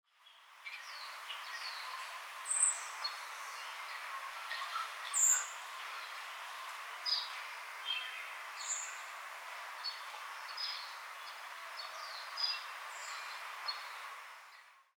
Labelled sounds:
Eyebrowed Thrush (Turdus obscurus)
- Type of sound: call
- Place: Tianlin Community, Shanghai, China
- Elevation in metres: 10
- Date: 2021-05-27 08:00
- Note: TASCAM DR-44WL first call at 00:02 probably from a Pale Thrush, Eb Thrush's call started at 00:05